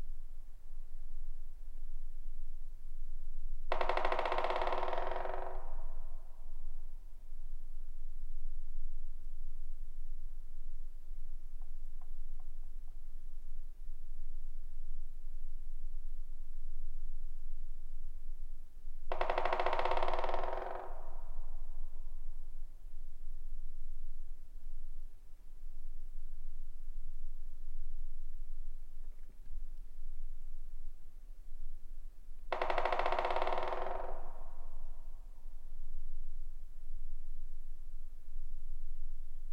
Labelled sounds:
White-backed Woodpecker (Dendrocopos leucotos)
- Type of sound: drumming